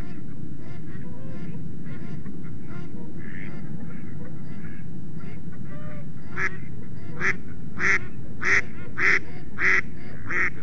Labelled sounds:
Mallard (Anas platyrhynchos)
- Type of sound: call